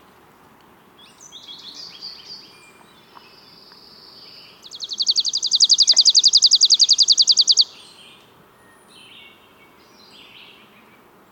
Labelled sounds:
Chipping Sparrow (Spizella passerina)
- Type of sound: song
- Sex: male
- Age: adult
- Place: Oyster River Forest, United States
- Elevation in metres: 30
- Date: 2021-07-15 07:30